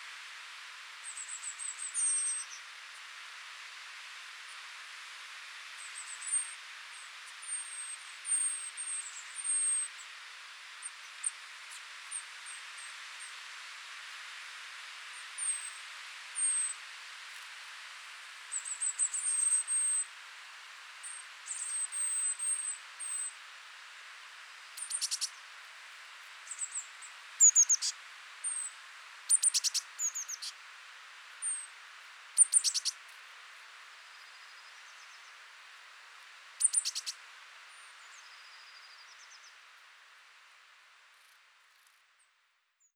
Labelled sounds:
Eurasian Blue Tit (Cyanistes caeruleus)